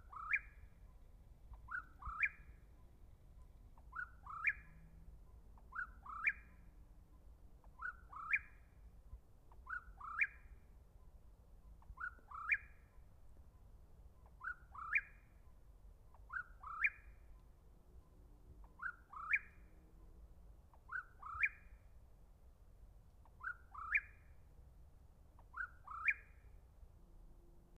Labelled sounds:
Mexican Whip-poor-will (Antrostomus arizonae)
- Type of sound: song